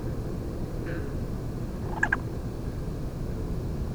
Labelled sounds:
Black-billed Cuckoo (Coccyzus erythropthalmus)
- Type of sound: nocturnal flight call
- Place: Township Of Cavan Monaghan (near Millbrook), Peterborough County, Ontario, Canada
- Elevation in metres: 260
- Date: 2022-06-01 22:30
- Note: "Chortle"